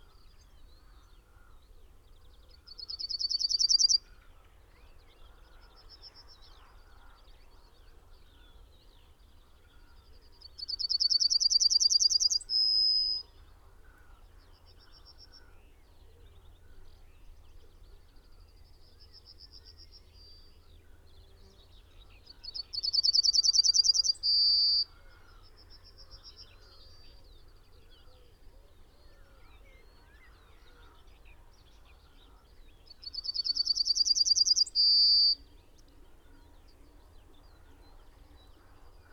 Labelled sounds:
Yellowhammer (Emberiza citrinella)
- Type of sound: song